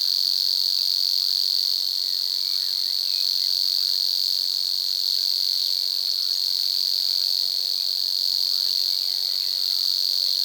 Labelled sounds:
Savi's Warbler (Locustella luscinioides)